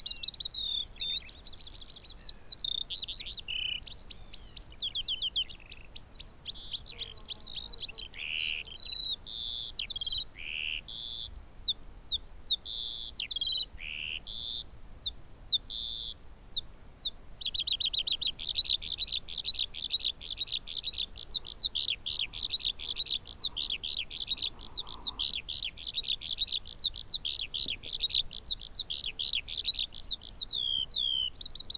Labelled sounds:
Eurasian Skylark (Alauda arvensis)
- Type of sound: song